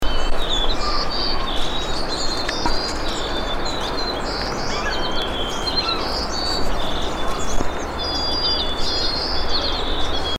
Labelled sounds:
White-crowned Sparrow (Zonotrichia leucophrys)
- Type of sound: song
- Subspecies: gambelii
- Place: University of Saskatchewan, Saskatoon, SK, Canada
- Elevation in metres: 500
- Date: 2013-05-10 10:14